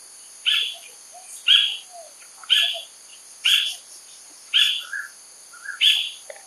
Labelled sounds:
Laced Woodpecker (Picus vittatus)
- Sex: female
- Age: adult
- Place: Kranji Marshes, Singapore
- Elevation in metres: 10
- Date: 2021-06-06 07:57